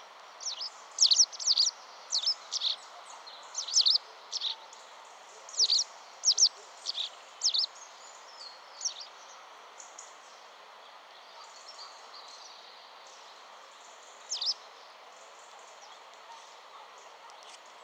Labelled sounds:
White Wagtail (Motacilla alba)